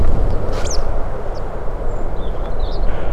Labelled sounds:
Eastern Yellow Wagtail (Motacilla tschutschensis)
- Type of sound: call
- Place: Gotland, Gotlands län, Sweden
- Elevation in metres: 20
- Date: 2019-10-24 11:30